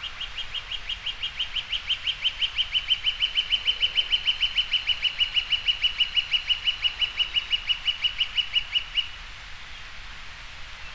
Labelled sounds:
Planalto Woodcreeper (Dendrocolaptes platyrostris)